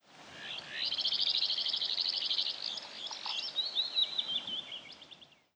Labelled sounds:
Broad-billed Sandpiper (Calidris falcinellus)
- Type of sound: song
- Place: Gransjön, Vilhelmina Municipality, Västerbotten County, Sweden
- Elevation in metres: 550
- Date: 2022-06-09 17:00